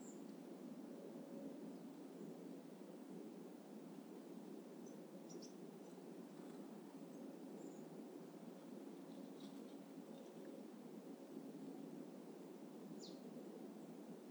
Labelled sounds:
Redwing (Turdus iliacus)
- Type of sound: call